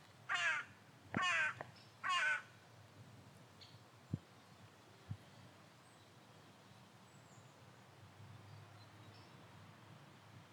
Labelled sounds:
Carrion Crow (Corvus corone)
- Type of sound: call
- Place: Bobingen / Schwettinger -in Bayern, Germany
- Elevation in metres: 516
- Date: 2022-09-02